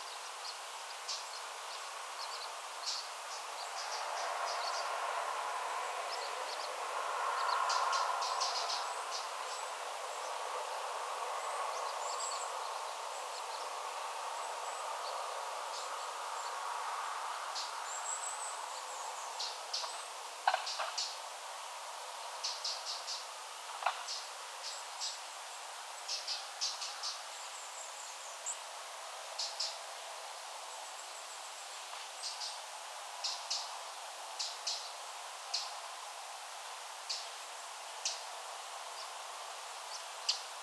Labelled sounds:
Goldcrest (Regulus regulus)